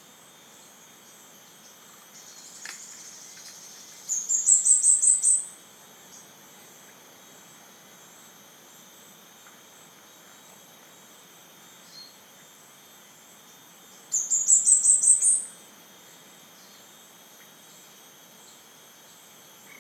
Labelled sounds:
Orange-bellied Flowerpecker (Dicaeum trigonostigma)
- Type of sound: song